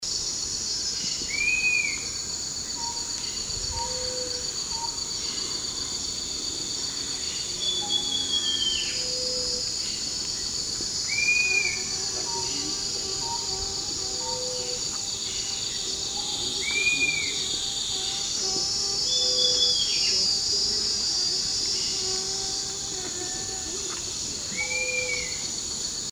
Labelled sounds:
Dusky-capped Flycatcher (Myiarchus tuberculifer)
- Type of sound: call
- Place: Reserva Extrativista Alto Juruá. Caipora, Brazil
- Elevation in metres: 240
- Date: 1999-09-19 08:06
- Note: bamboo and cecropias